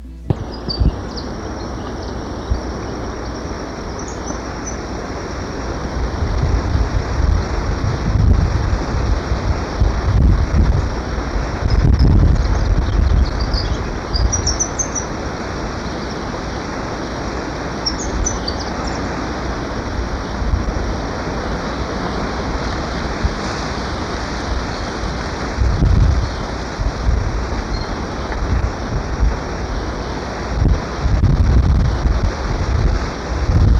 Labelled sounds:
Pohnpei Fantail (Rhipidura kubaryi)
- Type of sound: song
- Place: Nanalaud, Pohnpei, Micronesia
- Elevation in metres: 700
- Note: natural singing